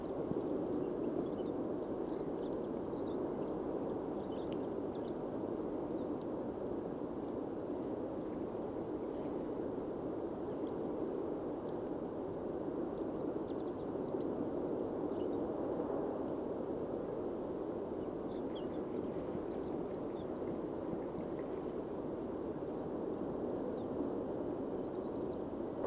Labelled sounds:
Horned Lark (Eremophila alpestris)
- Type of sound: song
- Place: Saint-Quentin-en-Tourmont, Somme, Picardy, France
- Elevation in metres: 10
- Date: 2018-12-27 09:00